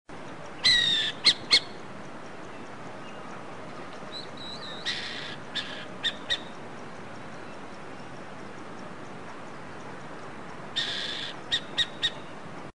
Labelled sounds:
Burrowing Owl (Athene cunicularia)
- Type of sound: call
- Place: Gravatá, state of Pernambuco, Brazil
- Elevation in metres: 200
- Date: 2004-06-19 07:00
- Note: two individuals, in caatinga habitat